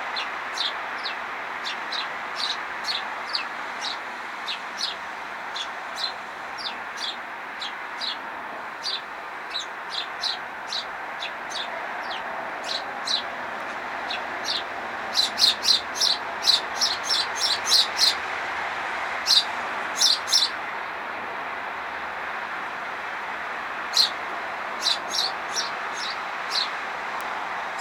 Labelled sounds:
House Sparrow (Passer domesticus)
- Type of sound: call